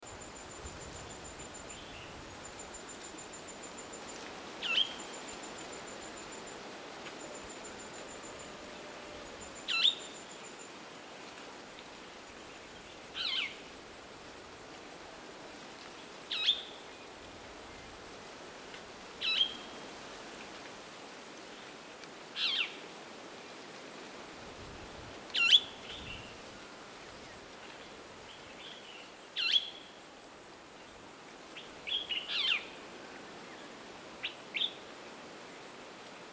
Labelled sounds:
Lesser Blue-eared Starling (Lamprotornis chloropterus)
- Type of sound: song
- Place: Kepsir Escarpment, West Pokot County, Kenya
- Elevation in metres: 1700
- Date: 2018-11-08 14:30